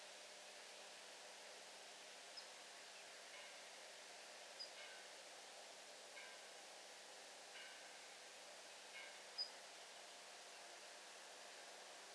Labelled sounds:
Eurasian Coot (Fulica atra)
- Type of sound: flight call, nocturnal flight call
- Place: Aljarafe (near Sanlúcar la Mayor), Sevilla, Andalucía, Spain
- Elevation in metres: 140
- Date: 2024-04-18 03:50
- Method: in the hand